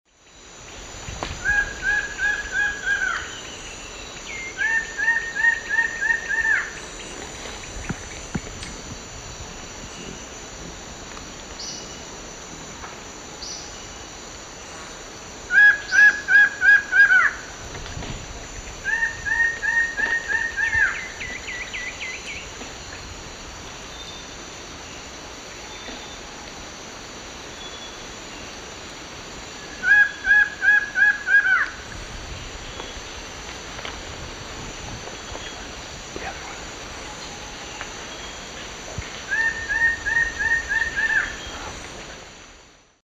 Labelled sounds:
Plain-winged Antshrike (Thamnophilus schistaceus)
- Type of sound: duet
- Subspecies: capitalis
- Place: Napo: Río Hollín 17 road km NE Archidona, Ecuador
- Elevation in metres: 750